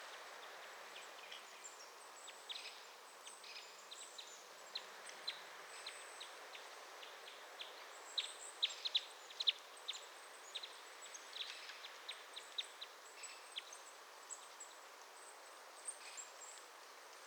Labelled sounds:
Red Crossbill (Loxia curvirostra)
- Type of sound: flight call
- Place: Saint-Léger-en-Yvelines, Yvelines, Île-de-France, France
- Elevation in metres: 130
- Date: 2021-01-24 08:30